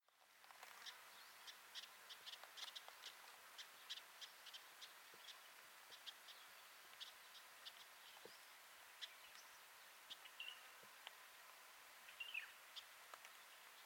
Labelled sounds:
Plain Leaf Warbler (Phylloscopus neglectus)
- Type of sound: call
- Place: Dalma, Abu Dhabi, United Arab Emirates
- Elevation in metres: 10
- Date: 2019-11-29 12:30
- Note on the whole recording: One of several birds calling from ghaf trees on edge of water treatment plant. Two cuts of same individual; high pass filter (1kHz, 12dB) applied